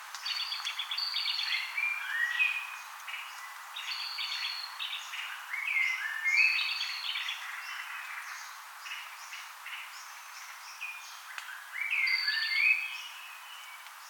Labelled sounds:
Bar-throated Apalis (Apalis thoracica)
- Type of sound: song
- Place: Dibililo camp, Mafwemiro forest, Mpwapwa, Dodoma Region, Tanzania
- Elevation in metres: 1972
- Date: 2019-06-04 06:53